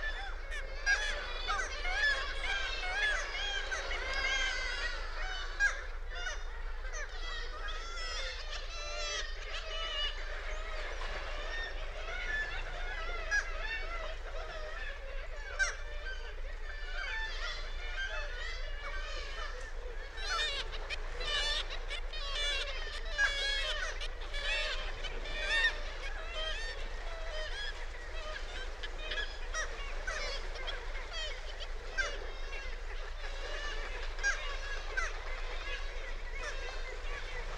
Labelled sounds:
Black-legged Kittiwake (Rissa tridactyla)
- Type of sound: call